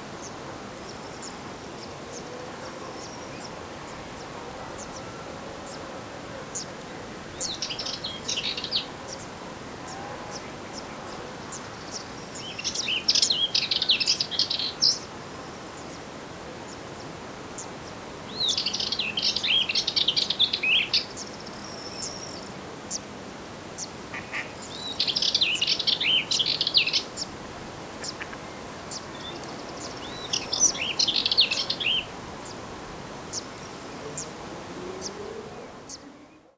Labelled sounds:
Sardinian Warbler (Curruca melanocephala)
- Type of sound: song